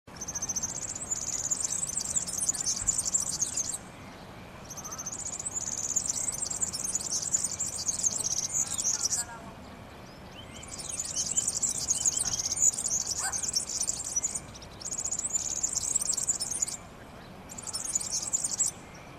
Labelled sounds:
European Serin (Serinus serinus)
- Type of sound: song
- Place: Tarifa, Spain
- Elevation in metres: 30
- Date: 2013-03-27